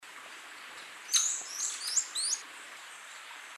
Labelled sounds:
Hook-billed Hermit (Glaucis dohrnii)
- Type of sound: flight call
- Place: CEPLAC Una, Una, Bahia, Brazil
- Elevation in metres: 80
- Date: 2008-06-19 13:01
- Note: DCB 620-6b